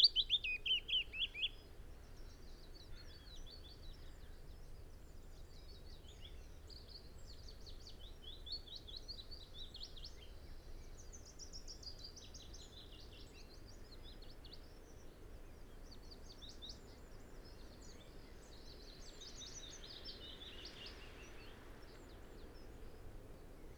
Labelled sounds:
Willow Warbler (Phylloscopus trochilus)